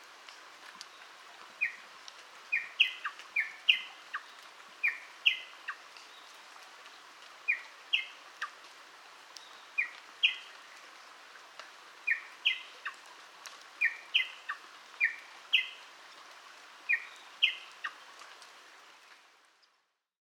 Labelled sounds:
Japanese Bush Warbler (Horornis diphone)
- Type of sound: song